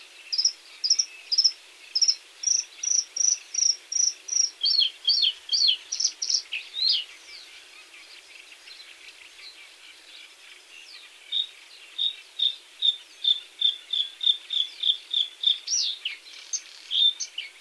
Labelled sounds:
Bluethroat (Luscinia svecica)
- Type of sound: song